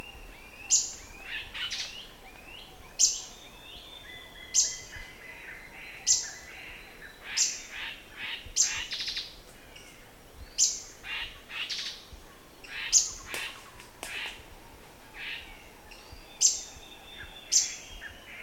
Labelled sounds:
Short-billed Leaftosser (Sclerurus rufigularis)
- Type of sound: call, song
- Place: Canaã dos Carajás, State of Pará, Brazil
- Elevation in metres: 600
- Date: 2022-03-23 06:00